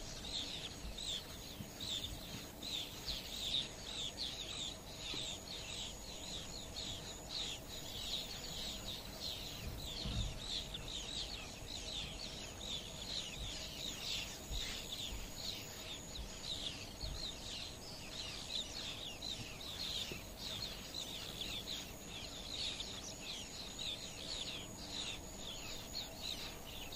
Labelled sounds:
Whiskered Tern (Chlidonias hybrida)